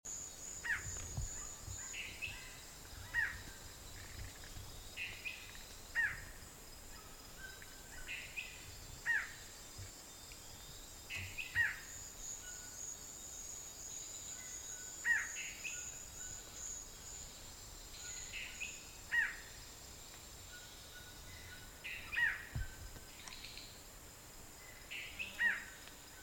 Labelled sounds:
Mouse-colored Antshrike (Thamnophilus murinus)
- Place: PNN Chiribiquete, sararamano, Colombia
- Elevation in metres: 350
- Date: 2000-01-04